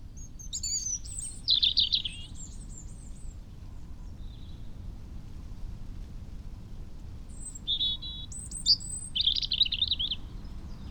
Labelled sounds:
European Robin (Erithacus rubecula)
- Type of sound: song